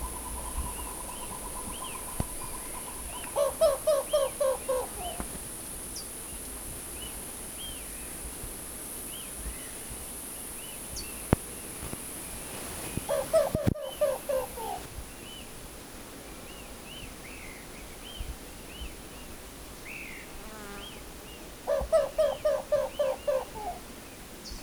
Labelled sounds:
White-throated Tapaculo (Scelorchilus albicollis)
- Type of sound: call, song
- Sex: female, male
- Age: adult
- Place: Olmue, Marga Marga, Valparaíso, Chile
- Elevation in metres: 440
- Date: 2023-01-04 07:00